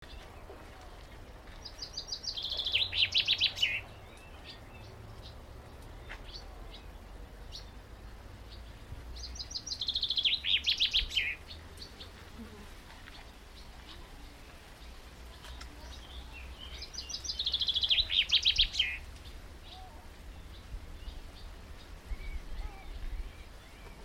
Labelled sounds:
Common Chaffinch (Fringilla coelebs)
- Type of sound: song
- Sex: male
- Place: Limni Agias, Chania, Crete, Greece
- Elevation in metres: 40
- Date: 2015-06-16 11:14